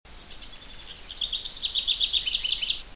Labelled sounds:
House Wren (Troglodytes aedon)
- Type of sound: song
- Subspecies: parkmanii
- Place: Lundbreck Falls, AB, Canada
- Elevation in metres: 1300
- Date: 2012-05-17 09:00